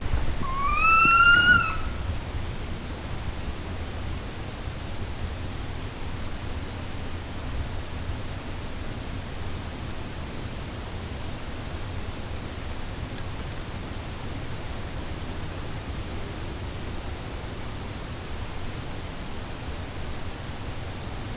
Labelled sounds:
Northern Saw-whet Owl (Aegolius acadicus)
- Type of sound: alarm call, call
- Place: Angeles National Forest, Angeles Crest Highway mile 44.0, Los Angeles County, California, United States
- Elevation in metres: 1500
- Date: 2017-11-03 22:27